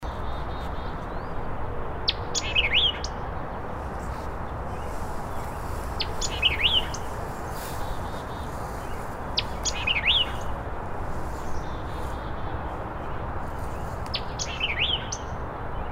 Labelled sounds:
White-eyed Vireo (Vireo griseus)
- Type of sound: song
- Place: deKoevend Park, Centennial, Arapahoe County, Colorado, United States
- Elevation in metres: 1700
- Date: 2016-05-25 06:45
- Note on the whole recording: Songs from vagrant found 3 days earlier in this urban park. Location is along a run/bike path along a canal lined with cottonwoods and other midstory trees and shrubs. During this cut bird was singing from within a large shrub on opposite bank from the canal, mostly out of view. Bird was quite active. Note that bird changes song type about 1:52 into the cut